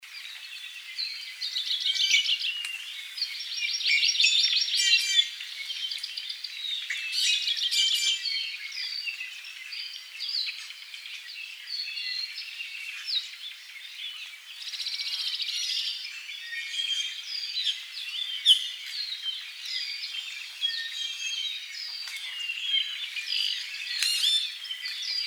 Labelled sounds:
Hawaii Creeper (Loxops mana)
- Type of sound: song
- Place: Hakalau NWR, E slope Mauna Kea, Hawai'i (Big Island), HA, United States
- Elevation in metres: 1900
- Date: 2014-04-12 11:30
- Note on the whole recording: Natural song (the descending trill, two song types) from a male about 9m up in O'hia-dominated fairly natural forest